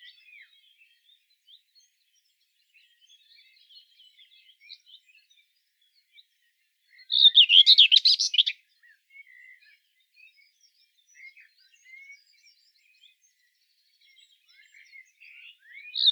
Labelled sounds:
Common Whitethroat (Curruca communis)
- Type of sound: song